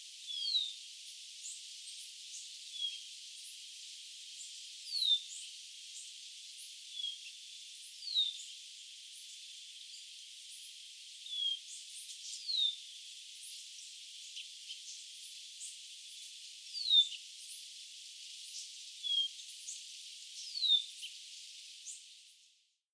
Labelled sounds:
Blue-naped Chlorophonia (Chlorophonia cyanea)
- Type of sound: call
- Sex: female
- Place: Copalinga Lodge (Zamora - Zamora Chinchipe), Ecuador
- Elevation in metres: 950
- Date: 2014-12-28 14:00